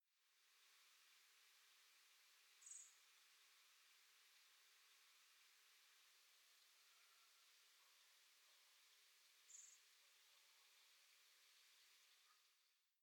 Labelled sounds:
Common Blackbird (Turdus merula)
- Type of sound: nocturnal flight call
- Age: adult
- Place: Baix Camp (near Riudecols), Tarragona, Catalunya, Spain
- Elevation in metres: 320
- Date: 2020-02-25 03:00